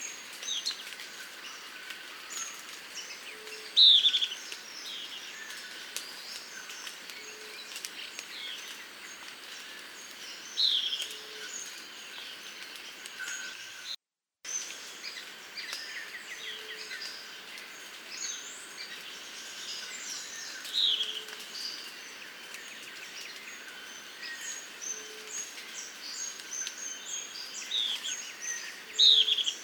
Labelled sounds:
Euler's Flycatcher (Lathrotriccus euleri)
- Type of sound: song